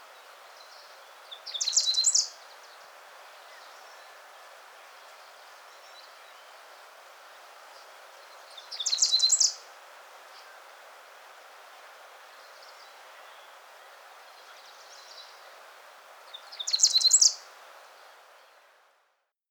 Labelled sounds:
Cinnamon-breasted Bunting (Emberiza tahapisi)
- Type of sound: song
- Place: Wadi Darbat, Dhofar Governorate, Oman
- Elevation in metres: 200
- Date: 2021-11-07 09:30